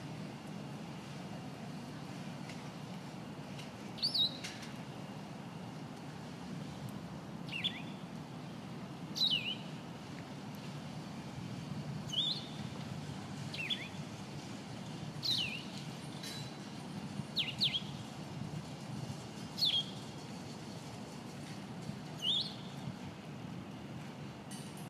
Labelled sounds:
Blue-headed Vireo (Vireo solitarius)
- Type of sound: song